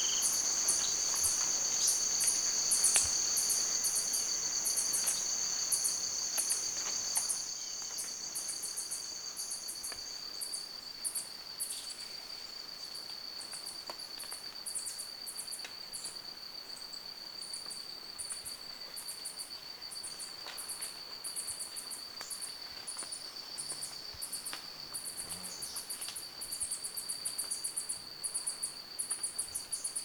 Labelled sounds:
Golden Tanager (Tangara arthus)
- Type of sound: song